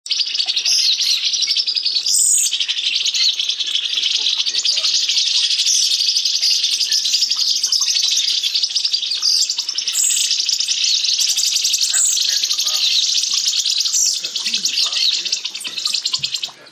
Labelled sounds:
Olive-green Tanager (Orthogonys chloricterus)
- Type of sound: song
- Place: Trilha dos Tucanos, Tapirai, São Paulo, Brazil
- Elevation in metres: 750
- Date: 2018-09-08 8:44